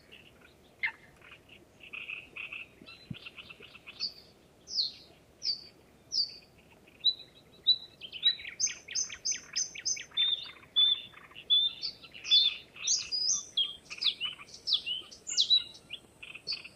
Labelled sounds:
Bluethroat (Luscinia svecica)
- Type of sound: song